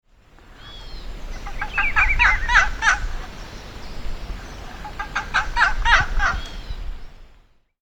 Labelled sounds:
Red-throated Caracara (Ibycter americanus)
- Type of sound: song?
- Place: Palmeirante - Tocantins State, Brazil
- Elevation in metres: 140
- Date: 2010-07-15 09:30